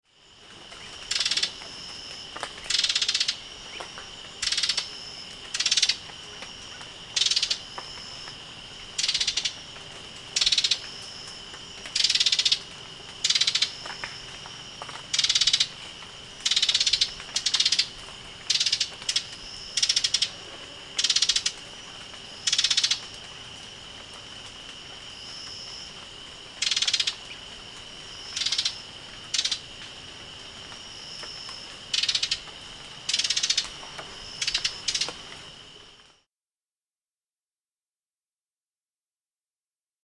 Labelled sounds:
White-breasted Wood Wren (Henicorhina leucosticta)
- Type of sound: call
- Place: saint-Georges, piste de Saut Maripa, French Guiana
- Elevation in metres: 30
- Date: 2011-05-27